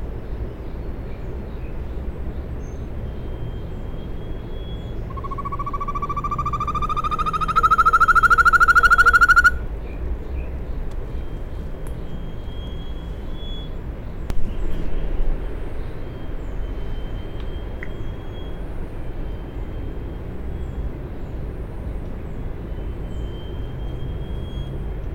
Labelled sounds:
Rufous-tailed Antthrush (Chamaeza ruficauda)